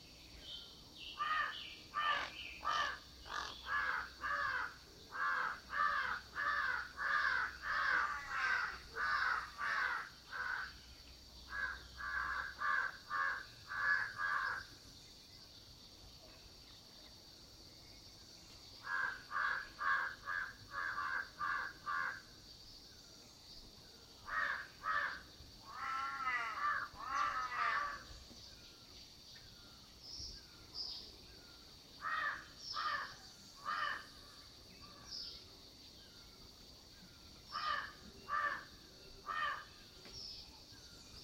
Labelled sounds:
Large-billed Crow (Corvus macrorhynchos)
- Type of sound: call